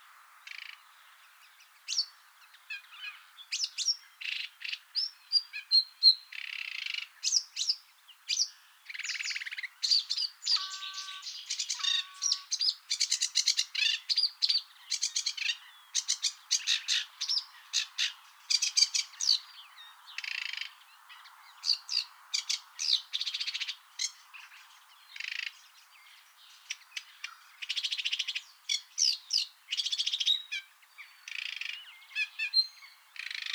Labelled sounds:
Sedge Warbler (Acrocephalus schoenobaenus)
- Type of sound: song